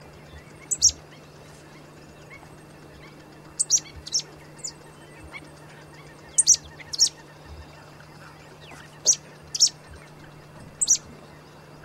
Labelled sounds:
Grassland Yellow Finch (Sicalis luteola)
- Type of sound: call
- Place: pantanos Puerto Viejo, Lima, Peru
- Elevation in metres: 10
- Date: 2004-11-09 09:52